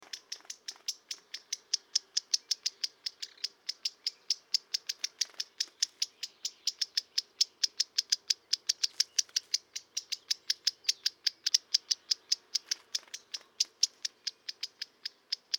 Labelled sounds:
Common Redstart (Phoenicurus phoenicurus)
- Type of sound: alarm call
- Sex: female
- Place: Källedalen, Fröstorp, Tibro, Västergötland, Sweden
- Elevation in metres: 140
- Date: 2015-06-21 10:25